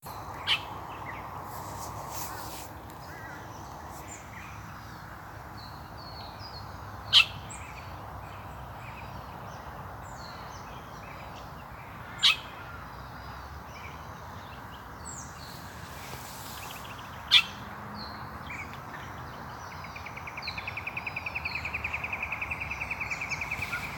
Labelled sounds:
Grey Shrikethrush (Colluricincla harmonica)
- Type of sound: call, song
- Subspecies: harmonica
- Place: Aspley, Brisbane City, Queensland, Australia
- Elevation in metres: 30
- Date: 2020-07-29 13:22